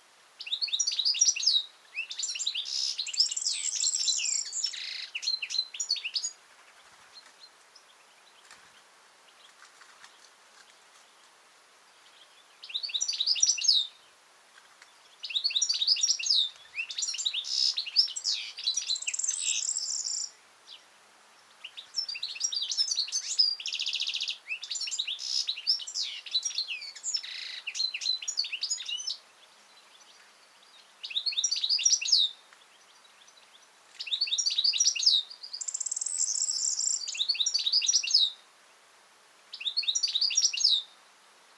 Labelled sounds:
European Goldfinch (Carduelis carduelis)